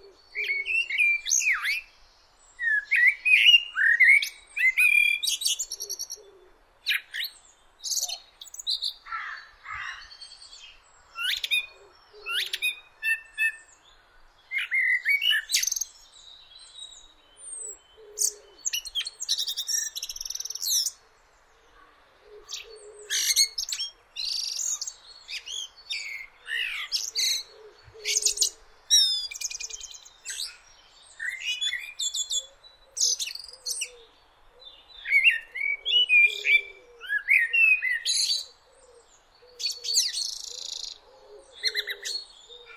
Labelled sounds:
Common Blackbird (Turdus merula)
- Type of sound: song